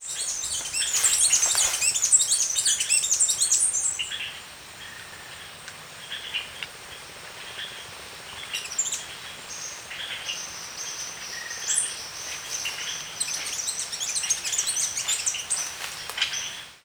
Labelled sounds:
Pearly-breasted Conebill (Conirostrum margaritae)
- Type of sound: song
- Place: Ilha Marchantaria, Amazonas, Brazil
- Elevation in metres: 10
- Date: 2019-03-24 09:30
- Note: A pair was seen in top of Cecropias, Ilha Nova